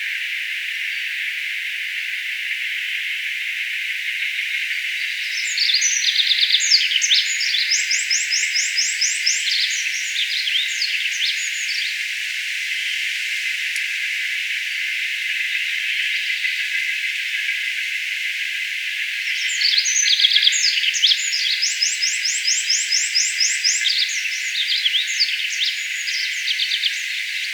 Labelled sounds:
Olive-backed Pipit (Anthus hodgsoni)
- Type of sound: song